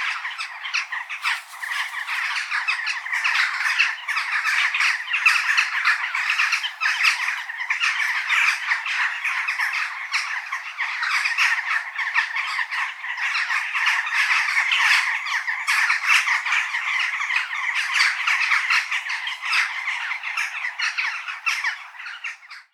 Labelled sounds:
Western Jackdaw (Coloeus monedula)
- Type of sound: call